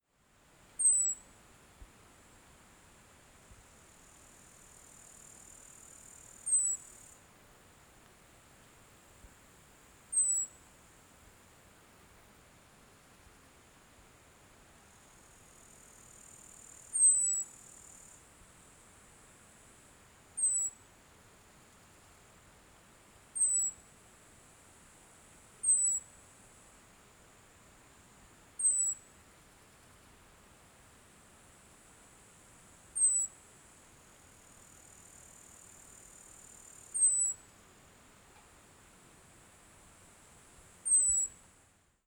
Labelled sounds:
Song Thrush (Turdus philomelos)
- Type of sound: alarm call, call
- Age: juvenile
- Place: Bielsko-Biała, Bielsko-Biała, śląskie, Poland
- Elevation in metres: 500
- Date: 2019-07-20 17:05
- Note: Mountain mixed forest, ZOOM H1